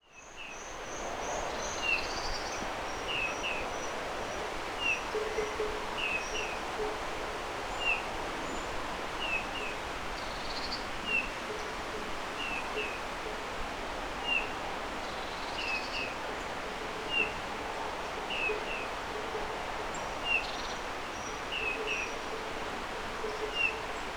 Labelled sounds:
Eurasian Bullfinch (Pyrrhula pyrrhula)
- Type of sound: song
- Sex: male
- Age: adult
- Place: Arrondissement de Saint-Gaudens (near Aspet), Haute-Garonne, Occitanie, France
- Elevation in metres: 440
- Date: 2023-07-26 08:00